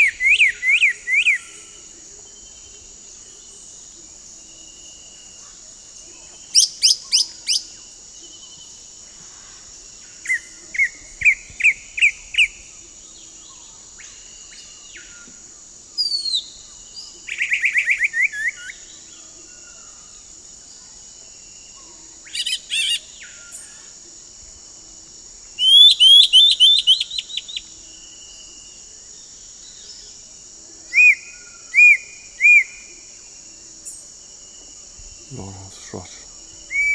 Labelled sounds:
Lawrence's Thrush (Turdus lawrencii)
- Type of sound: song